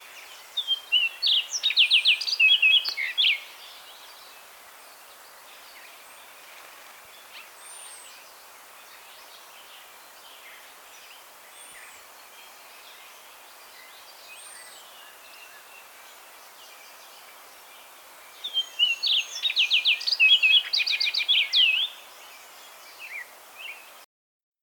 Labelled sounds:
Orchard Oriole (Icterus spurius)
- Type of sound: song
- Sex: male
- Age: adult
- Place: College Township (near State College), Centre County, Pennsylvania, United States
- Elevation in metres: 320
- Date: 2020-05-16 11:30